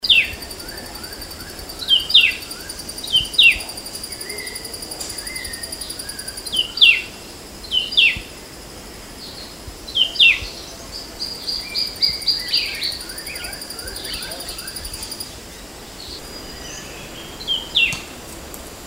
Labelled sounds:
Temminck's Babbler (Pellorneum pyrrogenys)
- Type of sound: call, song
- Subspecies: canicapillus
- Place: Botanical Gardens, Mount Kinabalu, Sabah, Borneo, Malaysia
- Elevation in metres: 1800
- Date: 2009-08-14
- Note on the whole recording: Three birds moving along the fence line at the back of the botanical gardens next to the Lewagu Restaurant